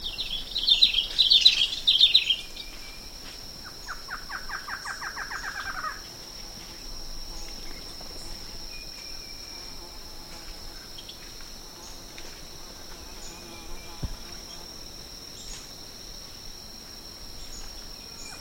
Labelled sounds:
Rufous-naped Greenlet (Pachysylvia semibrunnea)
- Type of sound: song
- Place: Otanche, Boyacá, Otanche, La Ye, Serranía de las Quinchas, Colombia
- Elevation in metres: 1450
- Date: 2006-01-07 11:43